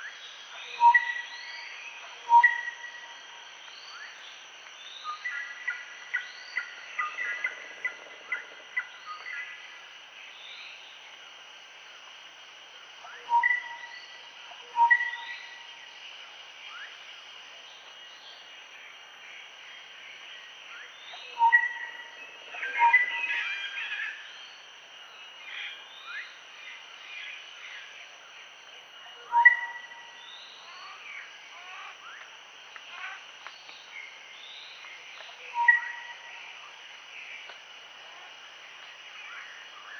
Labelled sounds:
Malayan Black Magpie (Platysmurus leucopterus)
- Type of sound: call